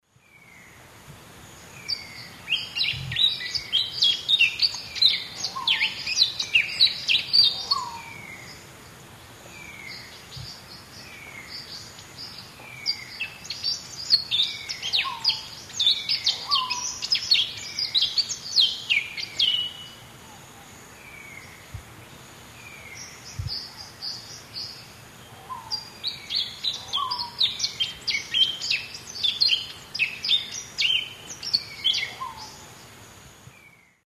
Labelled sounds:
Orange-throated Tanager (Wetmorethraupis sterrhopteron)
- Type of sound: song
- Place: Amazonas: Peñas Blancas (not located), ca. 30 km SW of Urakusa, Peru
- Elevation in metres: 700